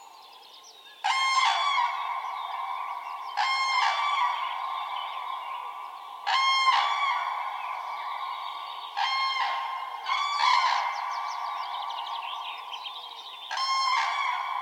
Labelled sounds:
Common Crane (Grus grus)
- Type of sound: song
- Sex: female, male
- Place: Stolowe Mts. National Park, kłodzki, Województwo dolnośląskie, Poland
- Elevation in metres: 700
- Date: 2019-06-04 06:20
- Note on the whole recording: 2 breeding birds on the bog